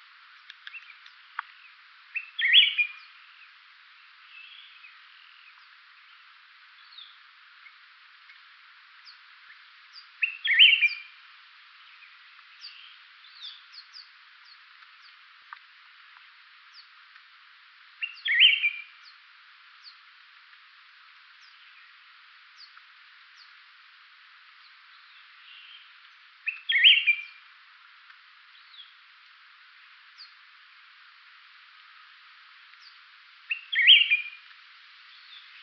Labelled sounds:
Black-crested Bulbul (Rubigula flaviventris)
- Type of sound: call